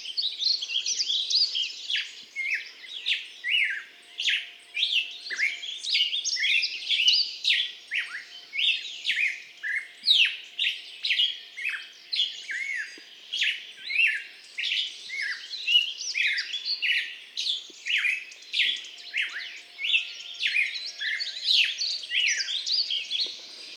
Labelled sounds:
Black-headed Grosbeak (Pheucticus melanocephalus)
- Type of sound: song